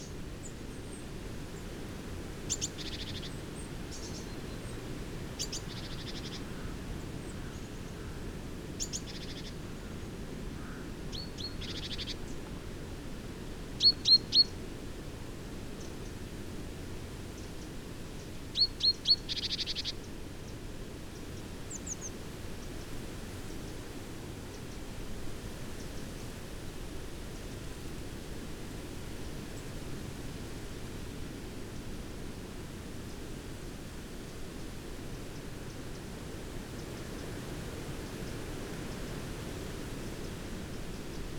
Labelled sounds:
Great Tit (Parus major)
- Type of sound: call
- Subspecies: newtoni
- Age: adult
- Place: Ryedale District (near West Lutton), North Yorkshire, England, United Kingdom
- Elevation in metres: 100
- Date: 2020-10-25 08:02
- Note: Great tit call ... dpa 4060s in parabolic to MixPre 3 ... not edited ... background noise